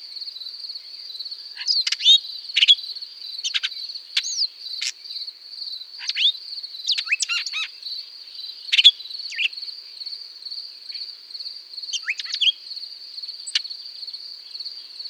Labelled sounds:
Hooded Oriole (Icterus cucullatus)